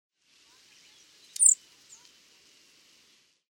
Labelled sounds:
Abyssinian Thrush (Turdus abyssinicus)
- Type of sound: call
- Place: Sululta plain, Ethiopia
- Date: 2015-11-30 11:00
- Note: High-pitched call